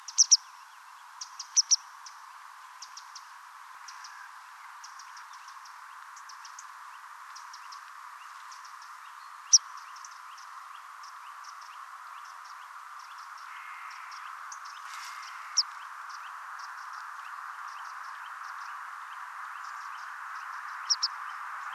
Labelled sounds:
Grey Wagtail (Motacilla cinerea)
- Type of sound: flight call
- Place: Forêt de Fontainebleau (near Fontainebleau), Seine-et-Marne, Île-de-France, France
- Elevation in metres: 90
- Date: 2006-10-05 08:31